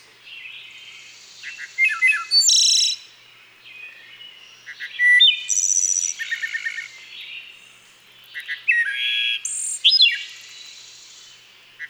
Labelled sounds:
Wood Thrush (Hylocichla mustelina)
- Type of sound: dawn song